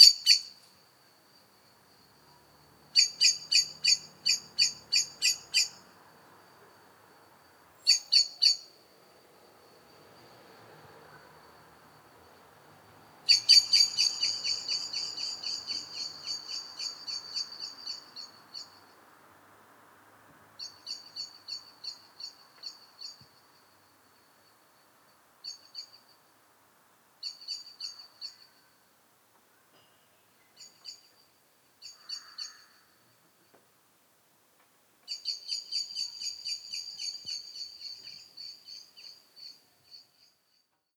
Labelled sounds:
Common Blackbird (Turdus merula)